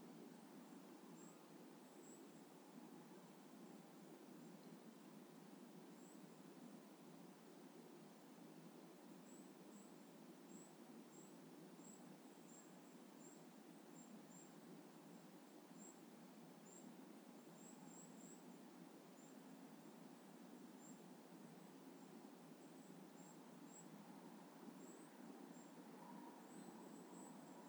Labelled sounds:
Goldcrest (Regulus regulus)
- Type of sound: call